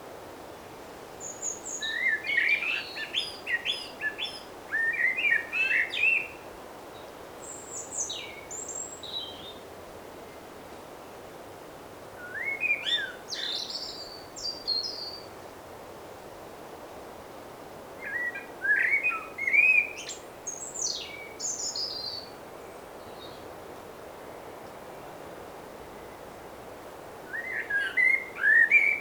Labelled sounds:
Common Blackbird (Turdus merula)
- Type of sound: song